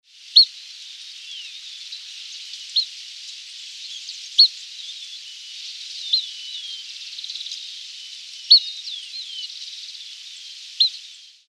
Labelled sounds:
Scarlet Flycatcher (Pyrocephalus rubinus)
- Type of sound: song
- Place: Valle Chaxa, I Region, Chile
- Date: 2004-11-12